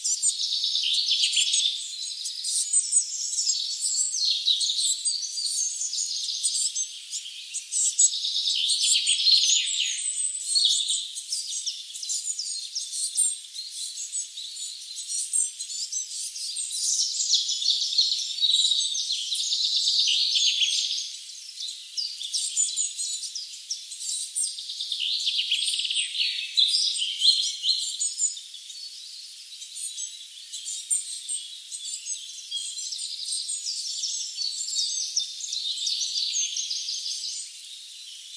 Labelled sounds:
Coal Tit (Periparus ater)
- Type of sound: call